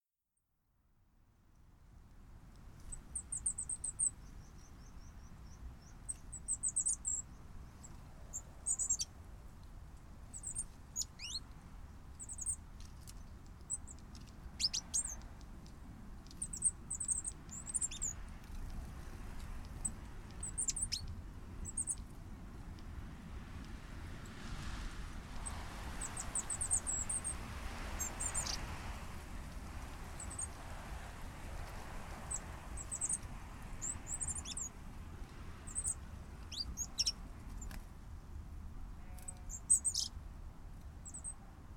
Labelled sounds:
Goldcrest (Regulus regulus)
- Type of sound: mimicry/imitation, subsong
- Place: Ireland (near Inchigeelagh), Cork, County Cork, Ireland
- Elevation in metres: 90
- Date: 2021-03-01 09:30